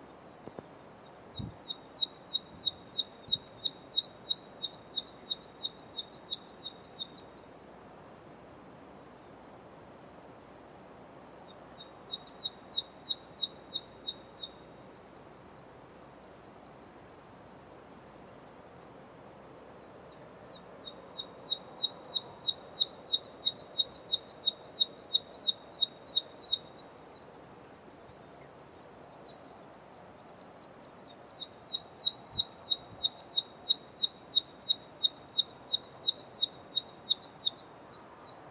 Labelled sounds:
Neddicky (Cisticola fulvicapilla)
- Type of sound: call